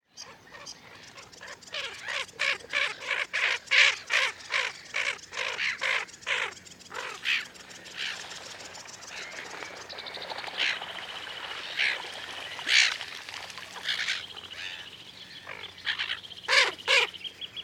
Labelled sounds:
Tufted Duck (Aythya fuligula)
- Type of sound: flight call
- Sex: female
- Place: Northumberland, England, United Kingdom
- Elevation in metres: 190
- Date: 2010-06-02 08:30